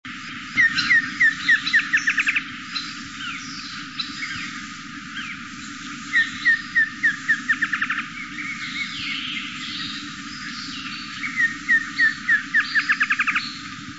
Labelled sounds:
Plain Antvireo (Dysithamnus mentalis)
- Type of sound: song
- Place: Hotel do Ype, Itatiaia National Park, Brazil
- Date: 1997-09-07